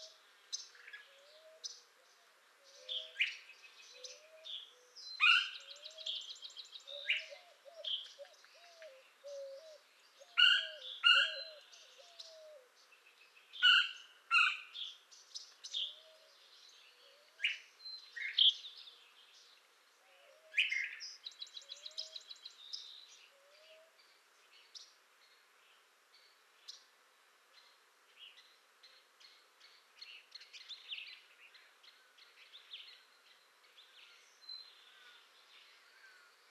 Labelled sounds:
Gila Woodpecker (Melanerpes uropygialis)
- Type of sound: call